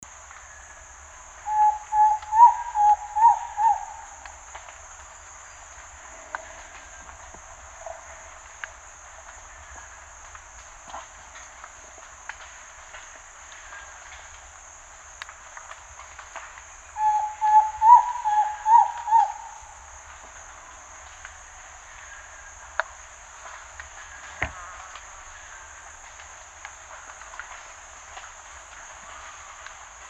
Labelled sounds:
Spotted Antpitta (Hylopezus macularius)
- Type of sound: song
- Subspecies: macularius
- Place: Fred Pansa main camp, Sipaliwini, Suriname
- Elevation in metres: 70
- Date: 2019-07-27 15:44